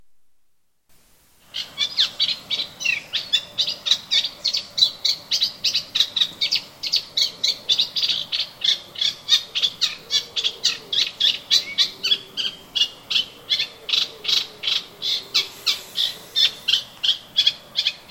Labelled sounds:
Eurasian Reed Warbler (Acrocephalus scirpaceus)
- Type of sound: song
- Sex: male
- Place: Tidaholm, Tidaholm Municipality, Västra Götalands län, Sweden
- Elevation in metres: 150
- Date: 2022-06-19 05:30